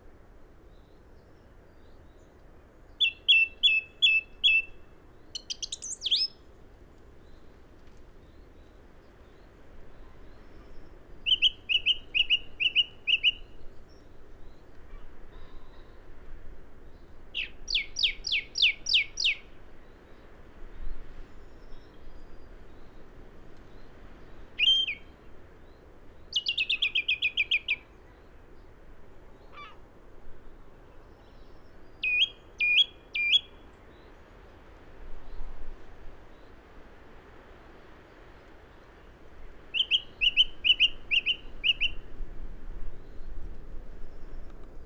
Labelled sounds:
Song Thrush (Turdus philomelos)
- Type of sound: song